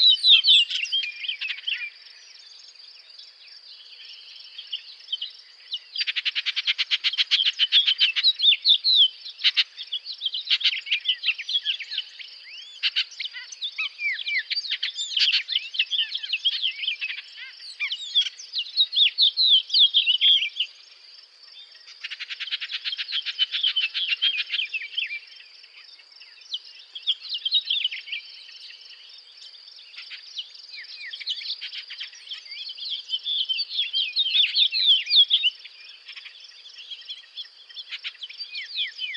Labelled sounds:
Bullock's Oriole (Icterus bullockii)